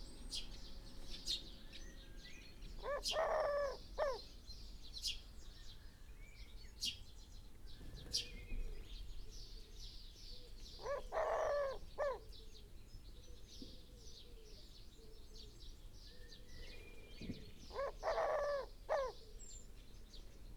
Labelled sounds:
Eurasian Collared Dove (Streptopelia decaocto)